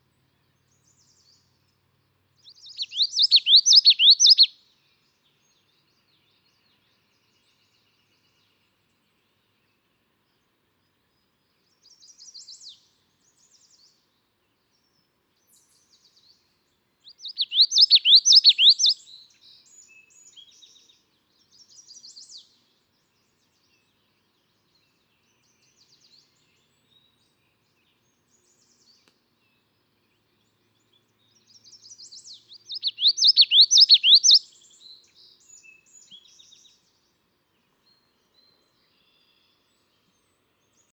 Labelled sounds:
Common Yellowthroat (Geothlypis trichas)
- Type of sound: song